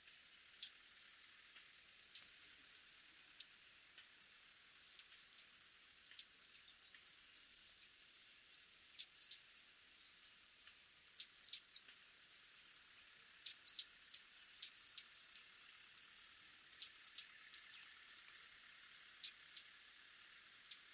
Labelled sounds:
Great Tit (Parus major)